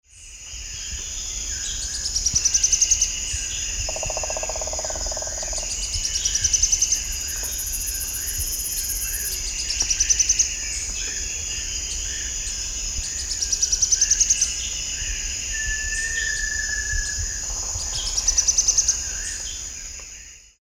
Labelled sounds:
Plain Xenops (Xenops minutus)
- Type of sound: song
- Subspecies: littoralis
- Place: Esmeraldas: San Miguel, Río Cayapas, Ecuador
- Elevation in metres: 60